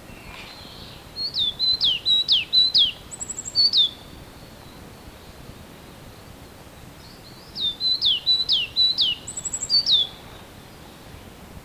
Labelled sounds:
Elegant Tit (Pardaliparus elegans)
- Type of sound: song